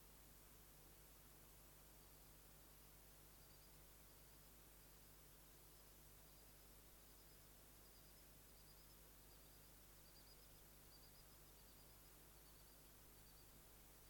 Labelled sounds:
Common Sandpiper (Actitis hypoleucos)